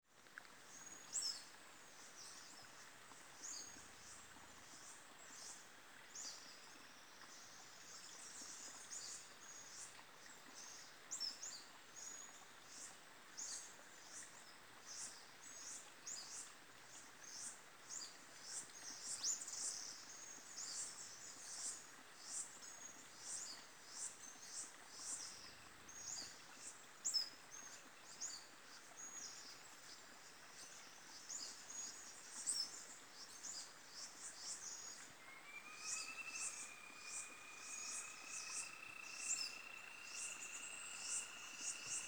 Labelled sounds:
Yellow-bellied Chat-Tyrant (Silvicultrix diadema)
- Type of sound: dawn song
- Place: Bellavista Cloud Forest Reserve, Ecuador
- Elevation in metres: 2200
- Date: 2019-05-04 05:57